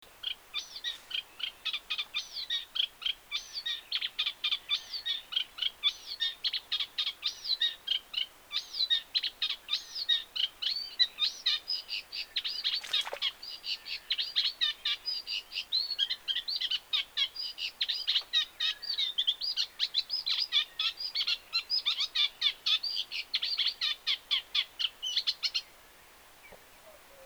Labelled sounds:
Eurasian Reed Warbler (Acrocephalus scirpaceus)
- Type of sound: song
- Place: Balatonlelle, Fonyódi, Somogy County, Hungary
- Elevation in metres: 5
- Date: 2018-05-21 11:30
- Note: Same bird as xc416470